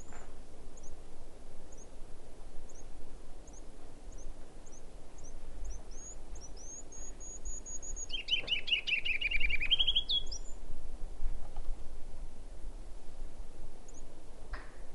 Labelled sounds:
Ruby-crowned Kinglet (Corthylio calendula)
- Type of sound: song